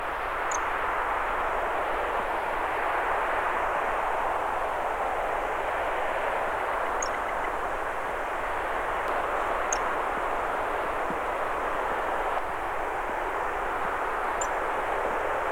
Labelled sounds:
Andean Tit-Spinetail (Leptasthenura andicola)
- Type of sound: call
- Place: Laguna Mucubaji area, Merida 3400 -, Venezuela
- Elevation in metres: 3600
- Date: 1997-04-18 10:00